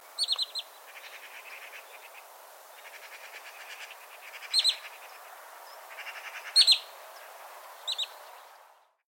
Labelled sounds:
Wood Sandpiper (Tringa glareola)
- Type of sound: flight call
- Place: Galmiz, See, Fribourg, Switzerland
- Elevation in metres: 440
- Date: 2017-08-01 07:00
- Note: two birds, same as XC381811